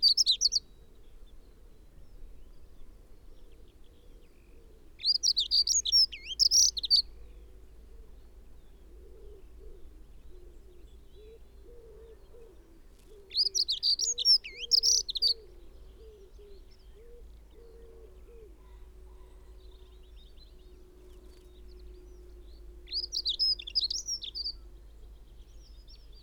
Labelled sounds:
Dunnock (Prunella modularis)
- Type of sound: song